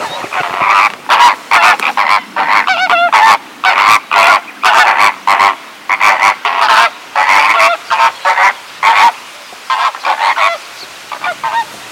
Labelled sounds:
Greater Flamingo (Phoenicopterus roseus)
- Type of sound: flight call
- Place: Vauvert, Gard, Languedoc-Roussillon, France
- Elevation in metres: 0
- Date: 2017-05-19 21:30